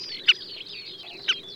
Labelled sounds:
Collared Pratincole (Glareola pratincola)
- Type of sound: call
- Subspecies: pratincola
- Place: Yekpyndy, Kazakhstan
- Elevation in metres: 352
- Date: 2011-05-25 14:30
- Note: recordist disturbing at nestsite